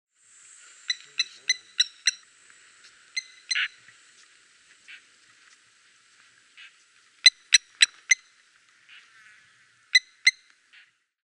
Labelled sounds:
Blacksmith Lapwing (Vanellus armatus)